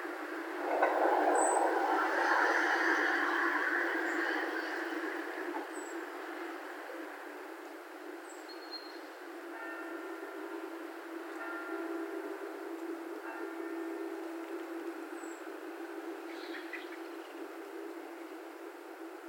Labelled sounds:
Common Blackbird (Turdus merula)
- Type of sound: call